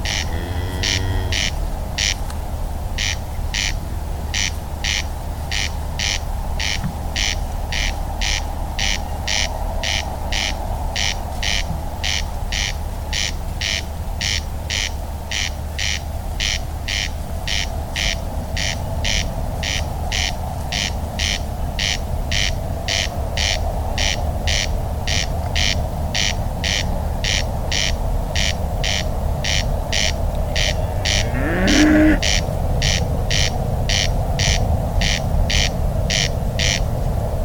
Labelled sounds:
Corn Crake (Crex crex)
- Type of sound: call